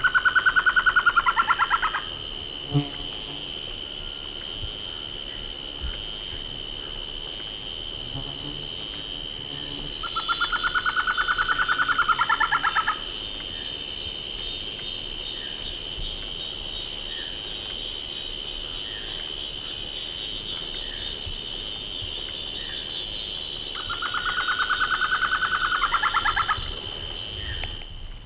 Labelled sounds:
Amazonian Antshrike (Thamnophilus amazonicus)
- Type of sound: song